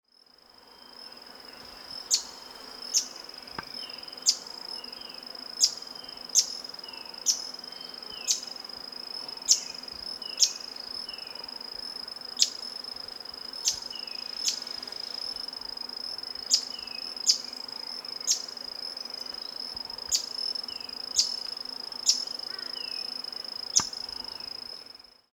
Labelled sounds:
Black-faced Prinia (Prinia melanops)
- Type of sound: call
- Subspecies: melanops
- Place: Zimmerman Plot, Kakamega Forest, Kenya
- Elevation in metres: 1600
- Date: 2017-03-29 14:10